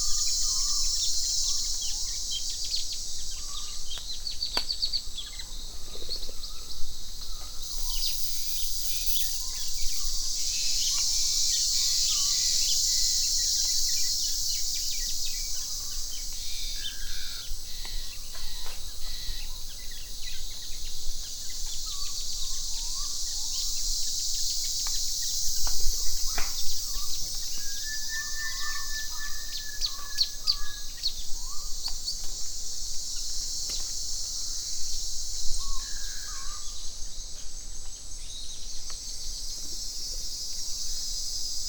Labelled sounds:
Dot-winged Antwren (Microrhopias quixensis)
- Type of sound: call